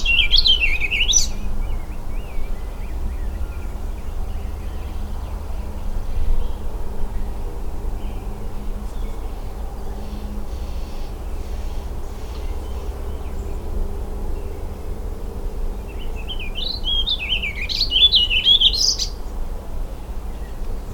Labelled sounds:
Warbling Vireo (Vireo gilvus)
- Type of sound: song